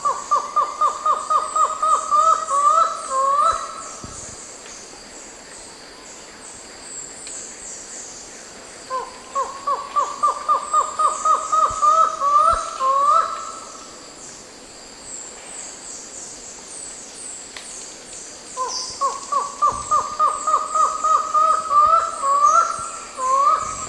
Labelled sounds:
Slaty-backed Forest Falcon (Micrastur mirandollei)
- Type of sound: call